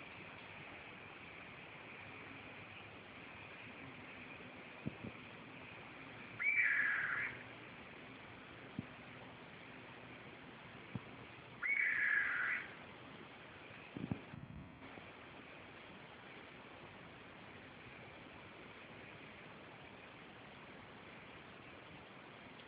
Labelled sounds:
Sri Lanka Frogmouth (Batrachostomus moniliger)
- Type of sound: call